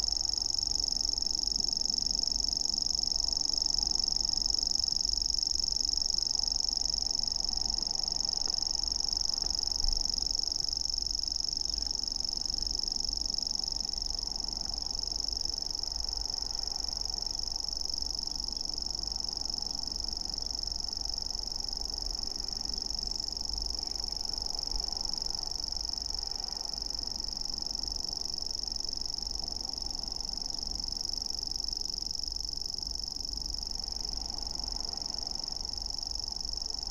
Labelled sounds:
Common Grasshopper Warbler (Locustella naevia)
- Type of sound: song